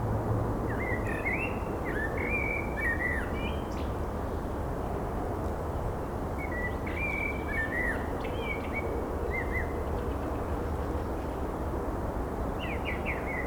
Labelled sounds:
Song Thrush (Turdus philomelos)
- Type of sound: song